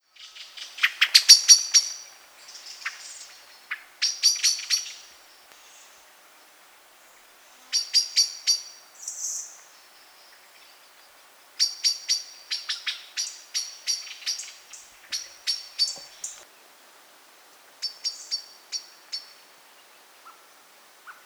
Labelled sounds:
Common Blackbird (Turdus merula)
- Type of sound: alarm call, call
- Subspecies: merula
- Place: Palupõhja, Puhja Parish, Tartu maakond, Estonia
- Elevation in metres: 40
- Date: 2020-09-05 07:00
- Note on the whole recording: various pik-calls, hpf